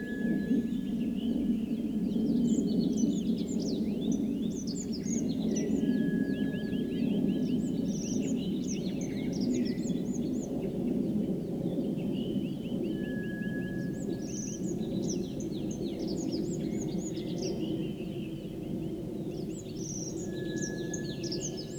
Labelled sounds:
Olive-backed Pipit (Anthus hodgsoni)
- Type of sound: song